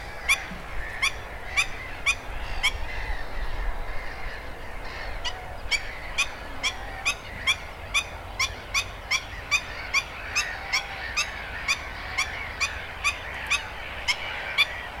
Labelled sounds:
Black-winged Stilt (Himantopus himantopus)
- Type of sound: alarm call
- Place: L'Horta de València (near València), Valencia, Comunidad Valenciana, Spain
- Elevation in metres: 0
- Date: 2022-06-05 11:55